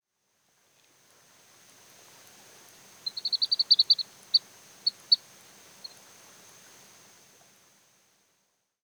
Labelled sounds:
Kentish Plover (Charadrius alexandrinus)
- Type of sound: nocturnal flight call
- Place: Jiuduansha Wetland National Nature Reserve, Shanghai, China
- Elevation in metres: 0
- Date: 2023-09-08 01:01